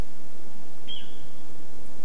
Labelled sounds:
Little Ringed Plover (Charadrius dubius)
- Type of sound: nocturnal flight call
- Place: Beaumont-lès-Valence, Drôme, Auvergne-Rhône-Alpes, France
- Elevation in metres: 150
- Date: 2020-04-02 00:40